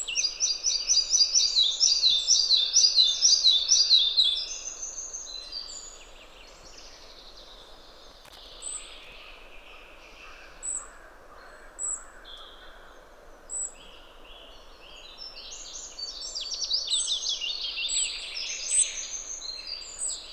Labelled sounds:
Red-breasted Flycatcher (Ficedula parva)
- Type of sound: song